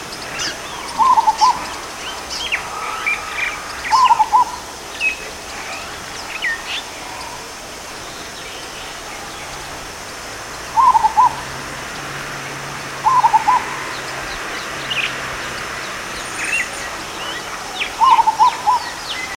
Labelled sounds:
Zebra Dove (Geopelia striata)
- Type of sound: song
- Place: Jamestown, Jamestown, Saint Helena, United Kingdom
- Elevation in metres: 40
- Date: 2016-04-18 09:30